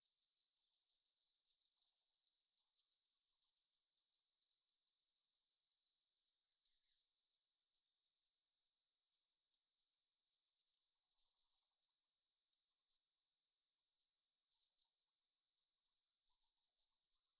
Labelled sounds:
Goldcrest (Regulus regulus)
- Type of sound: call
- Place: Siebentischwald, Augsburg, Bavarian Swabia, Bavaria, Germany
- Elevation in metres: 500
- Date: 2014-10-18 10:30